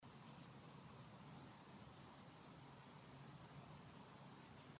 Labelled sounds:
Olive-backed Pipit (Anthus hodgsoni)
- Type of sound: nocturnal flight call
- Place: 浙江省海盐县北团, China
- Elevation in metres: 5
- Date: 2023-12-05 14:00
- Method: in net
- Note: 刚收割的稻田生境